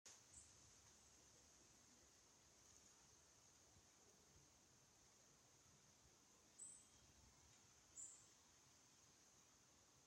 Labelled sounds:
Spotted Flycatcher (Muscicapa striata)
- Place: Emmen, Emmen, Drenthe, Netherlands
- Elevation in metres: 30
- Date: 2022-08-02 14:05
- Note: Beste te horen om 0:07